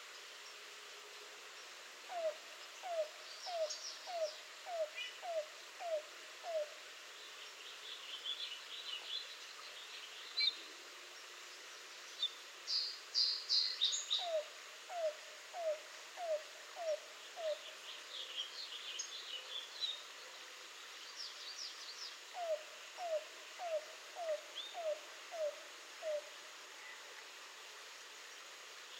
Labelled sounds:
Yellow-billed Cuckoo (Coccyzus americanus)
- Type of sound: song